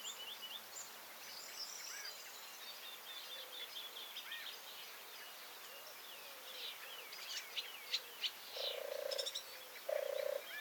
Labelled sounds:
European Turtle Dove (Streptopelia turtur)
- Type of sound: song